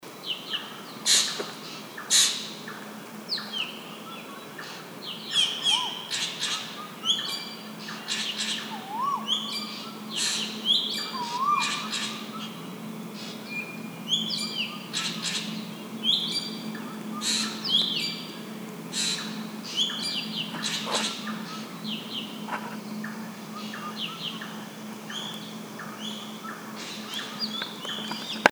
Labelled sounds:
Ashy Drongo (Dicrurus leucophaeus)
- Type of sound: song
- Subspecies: mouhoti
- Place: Tmat Boey, Preah Vihear Province, Cambodia
- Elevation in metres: 70
- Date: 2013-03-08 07:20
- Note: Subspecies not 100% certain but probably mouhoti